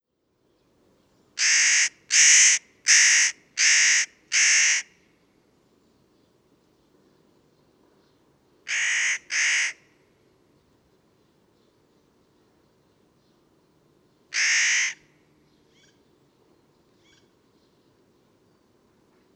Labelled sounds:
Spotted Nutcracker (Nucifraga caryocatactes)
- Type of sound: call
- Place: Umeå stad, Västerbottens län, Sweden
- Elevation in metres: 10
- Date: 2019-07-14 12:00